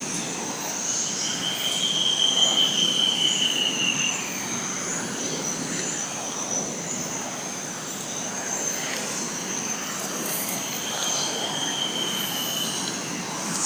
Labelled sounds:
Black-faced Antbird (Myrmoborus myotherinus)
- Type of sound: song
- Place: Cabaña Kawari, quebrada Piskuyaco. Miraflor (Cauca), Colombia
- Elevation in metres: 700
- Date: 2016-05-30 09:30